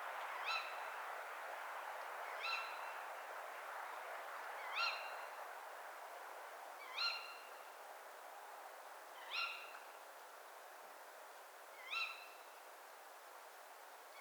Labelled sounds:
Tawny Owl (Strix aluco)